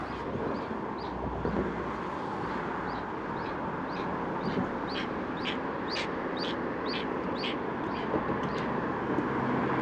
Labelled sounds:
Steppe Eagle (Aquila nipalensis)
- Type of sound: call
- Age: adult
- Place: Darb Bani Sha'ba, Asir Principality, Aseer Province, Saudi Arabia
- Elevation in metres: 900
- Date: 2024-02-25 09:30